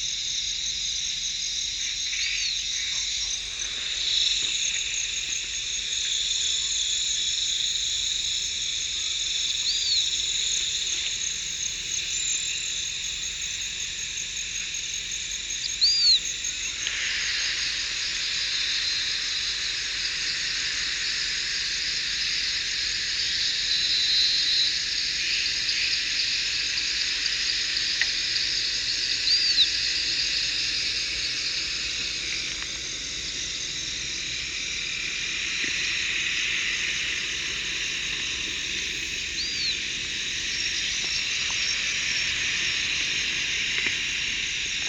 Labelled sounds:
White-tailed Nightjar (Hydropsalis cayennensis)
- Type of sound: call